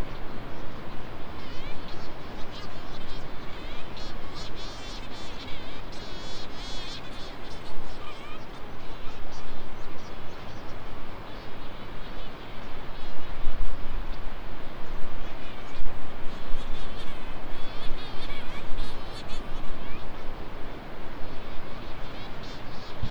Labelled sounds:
Cory's Shearwater (Calonectris borealis)